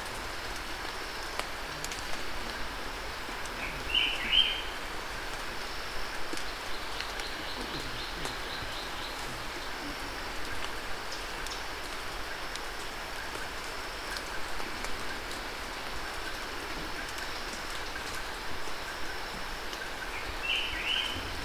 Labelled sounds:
Red-tailed Greenbul (Criniger calurus)